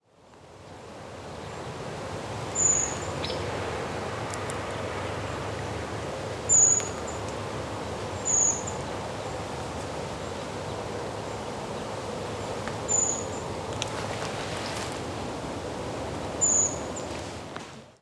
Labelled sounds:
Brown Creeper (Certhia americana)
- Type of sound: call
- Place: Genesee Mountain Park, Jefferson County, Colorado, United States
- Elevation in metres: 2500
- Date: 2023-07-22 9:31
- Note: High trill call